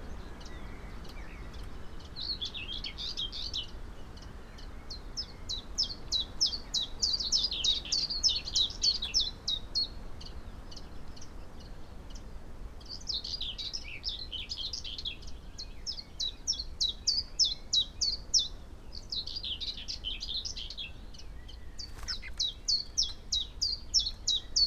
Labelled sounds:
Common Chiffchaff (Phylloscopus collybita)